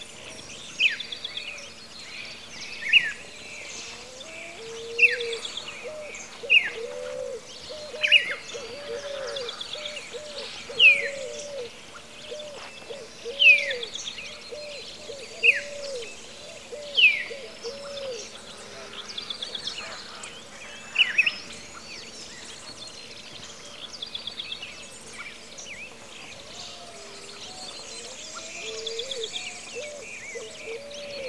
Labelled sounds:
Red-crested Cardinal (Paroaria coronata)
- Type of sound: song